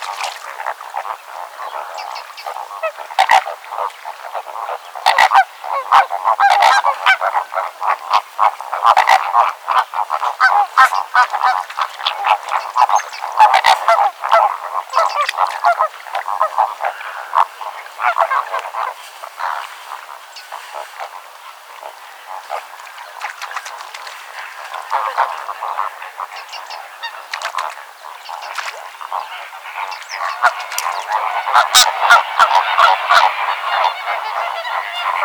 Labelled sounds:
Greater Flamingo (Phoenicopterus roseus)